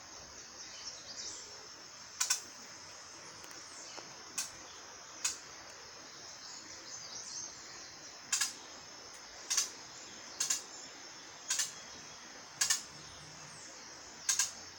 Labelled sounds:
Rufous-and-white Wren (Thryophilus rufalbus)
- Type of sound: call
- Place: El Valle de Antón, Coclé Province, Panama
- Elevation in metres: 600
- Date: 2021-08-26 06:50